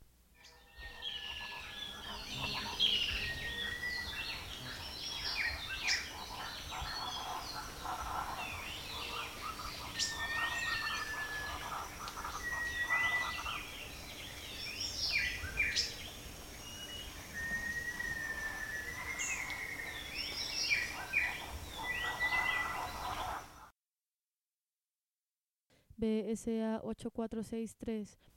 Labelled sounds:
Little Tinamou (Crypturellus soui)
- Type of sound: song
- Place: Hacienda Tintiná, Cuenca río Tapias, Guadual y borde de cañada, Los Bohíos, Neira, Caldas, Colombia
- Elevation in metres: 830
- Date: 2002-04-04